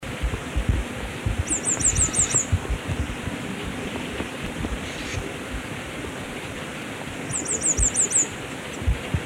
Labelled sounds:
Fawn-breasted Tanager (Pipraeidea melanonota)
- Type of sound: song
- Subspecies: venezuelensis
- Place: Chuquisaca: 7 km N Sopachuy, Bolivia
- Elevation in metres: 2400
- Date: 1995-03-25
- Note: Deciduous forest admixed with Alnus and Podocarpus. Ref.: NK CIXB 191-200